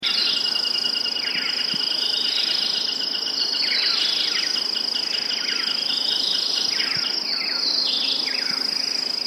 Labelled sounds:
Bolivian Tapaculo (Scytalopus bolivianus)
- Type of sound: song
- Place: Camp on east slope Cerro Bufete, Chuquisaca, Bolivia
- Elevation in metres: 1500
- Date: 1992-03-20